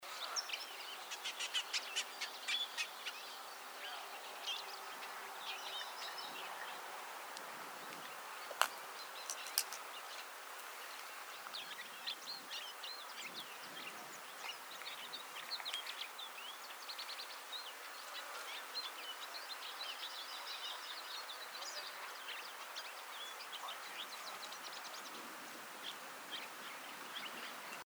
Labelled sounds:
Black Siskin (Spinus atratus)
- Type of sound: call, song
- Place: Pongo, Cochabamba Department, Bolivia
- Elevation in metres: 3900
- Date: 2009-09-23 12:00
- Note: Natural calls and song from one of several individuals in temperate arid scrub with Polylepis